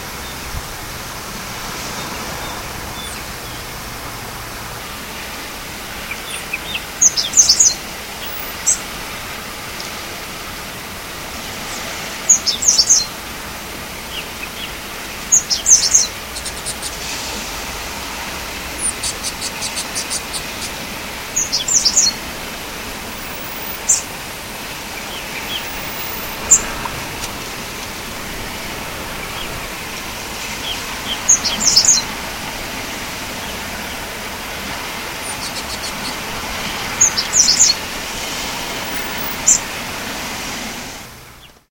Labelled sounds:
Black-faced Grassquit (Melanospiza bicolor)
- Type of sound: song